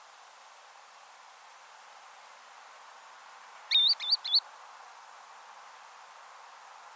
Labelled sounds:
Green Sandpiper (Tringa ochropus)
- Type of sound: nocturnal flight call
- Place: Saint-Avertin, Indre-et-Loire, Centre-Val de Loire, France
- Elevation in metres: 80
- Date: 2021-09-01 21:53